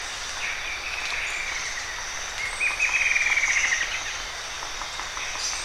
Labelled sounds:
Rufous-margined Antwren (Herpsilochmus rufimarginatus)
- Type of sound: song
- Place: Boa Nova humid area, Bahia, Brazil
- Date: 2004-02-05 07:00
- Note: ID certainty 100%. (Archiv. tape 307 side B track 20 seq. B)